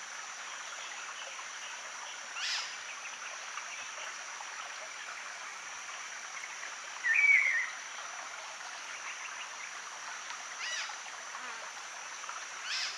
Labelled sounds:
Philippine Bulbul (Hypsipetes philippinus)
- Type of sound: song